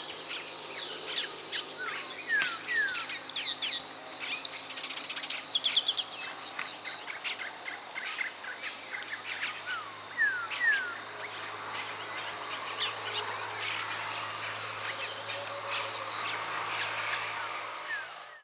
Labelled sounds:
Black-and-white Seedeater (Sporophila luctuosa)
- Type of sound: song